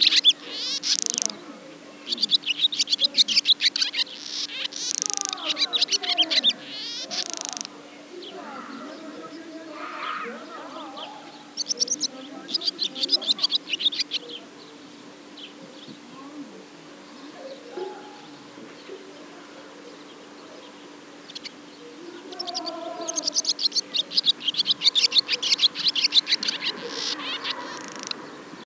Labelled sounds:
Barn Swallow (Hirundo rustica)
- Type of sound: song